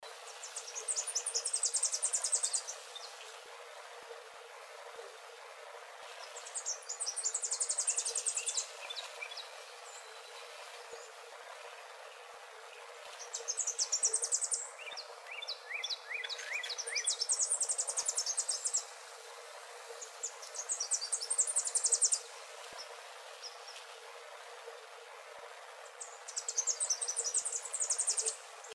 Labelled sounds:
Tennessee Warbler (Leiothlypis peregrina)
- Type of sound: song
- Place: Elsen's Hill, DuPage County, Illinois, United States
- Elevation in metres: 240
- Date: 2016-04-26 07:52